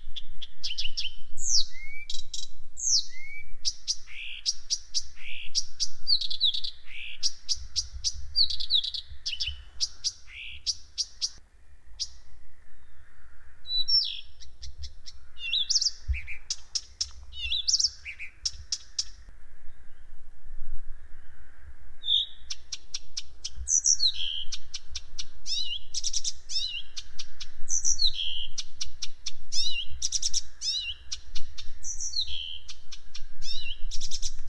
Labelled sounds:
Blyth's Reed Warbler (Acrocephalus dumetorum)